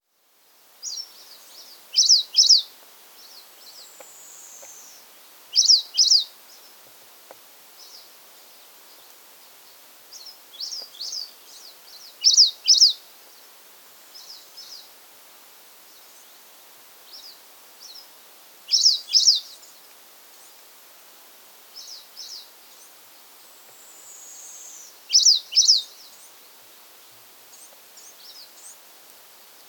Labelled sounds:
Hume's Leaf Warbler (Phylloscopus humei)
- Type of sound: call
- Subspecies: mandellii
- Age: adult
- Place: 西灵山(West Lingshan), Hebei, China
- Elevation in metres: 2200
- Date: 2023-07-01 12:57
- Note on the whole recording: Typical call of a bird in pine tree with two more that could be its juvinal young